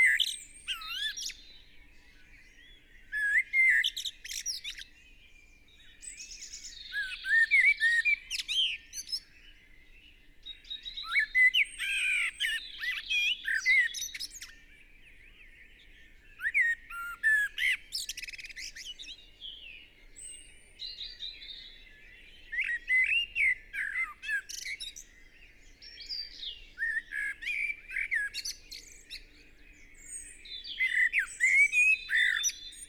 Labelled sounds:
Common Blackbird (Turdus merula)
- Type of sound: song